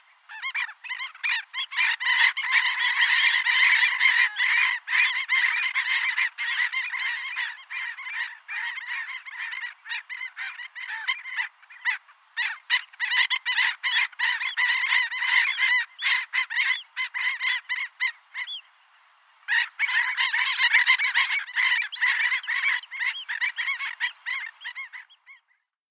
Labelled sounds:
Black-necked Stilt (Himantopus mexicanus)
- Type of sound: alarm call, call, flight call
- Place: Ecuasal, Salinas, Santa Elena, Ecuador
- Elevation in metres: 0
- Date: 2015-01-23 10:00
- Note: birds in a flock